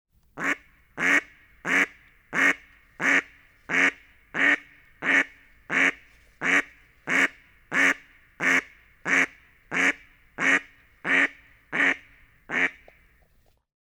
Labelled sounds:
Mallard (Anas platyrhynchos)
- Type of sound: call
- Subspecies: platyrhynchos
- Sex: female, male
- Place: Gmina Kampinos (near Kampinos), warszawski zachodni, mazowieckie, Poland
- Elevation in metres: 90
- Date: 2020-04-03 23:00